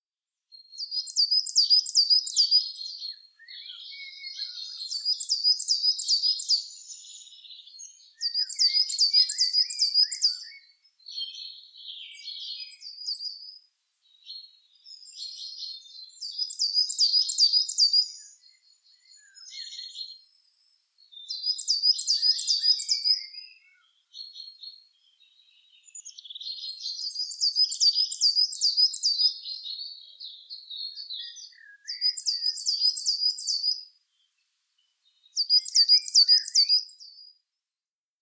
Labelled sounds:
Coal Tit (Periparus ater)
- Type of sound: song
- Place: Breitenau, Bas-Rhin, Alsace, France
- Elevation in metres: 420
- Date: 2017-04-18 19:20